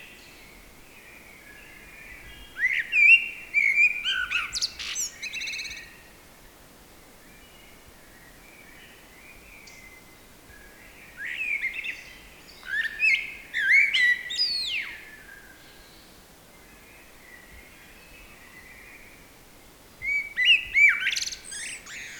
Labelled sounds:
Common Blackbird (Turdus merula)
- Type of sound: song